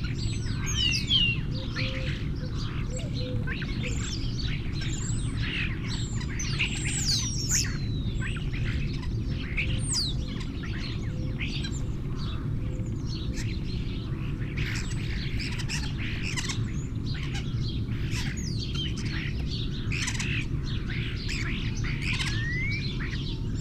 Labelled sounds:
Common Starling (Sturnus vulgaris)